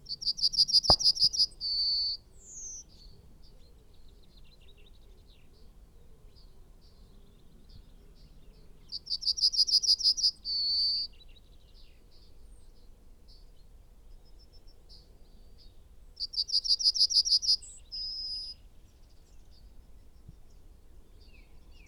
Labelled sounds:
Yellowhammer (Emberiza citrinella)
- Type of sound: song